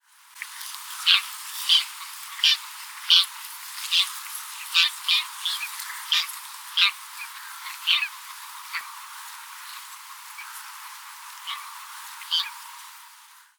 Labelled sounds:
Greylag Goose (Anser anser)
- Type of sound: alarm call
- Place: Moetjen, Rehm-Flehde-Bargen, Dithmarschen, Schleswig-Holstein, Germany
- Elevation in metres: 0
- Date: 2013-03-15 10:45
- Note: A goose pair alarmed before getting up. In a mixture of reeds and former pastures and some shrubs